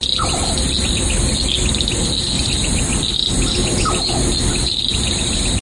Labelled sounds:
Jerdon's Nightjar (Caprimulgus atripennis)
- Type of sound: call
- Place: Kirala kele sanctuary Matara, Southern Province, Sri Lanka
- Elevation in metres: 0
- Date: 2020-09-26 08:00